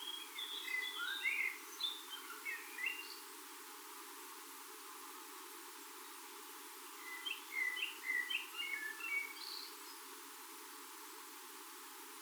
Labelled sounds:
Common Blackbird (Turdus merula)
- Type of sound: song